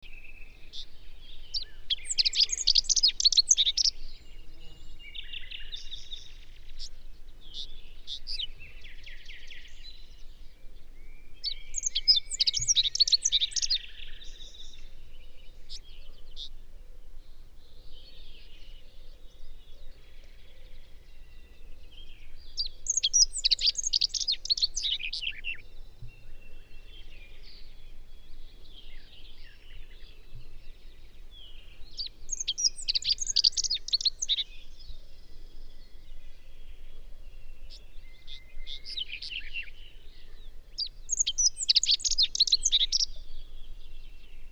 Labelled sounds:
Rock Bunting (Emberiza cia)
- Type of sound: song
- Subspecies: prageri
- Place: Kakheti, Georgia
- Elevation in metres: 380
- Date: 2009-06-01 09:00